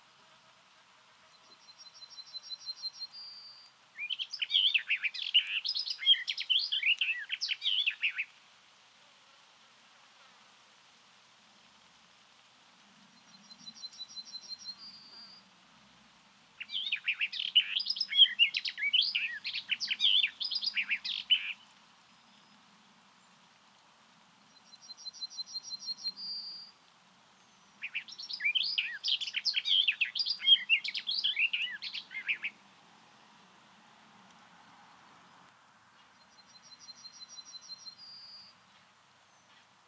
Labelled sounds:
Yellowhammer (Emberiza citrinella)
- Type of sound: song
- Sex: male
- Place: Gemeinde Ebenfurth (near Sollenau), Wiener Neustadt-Land, Niederösterreich, Austria
- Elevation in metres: 260
- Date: 2022-05-16 13:00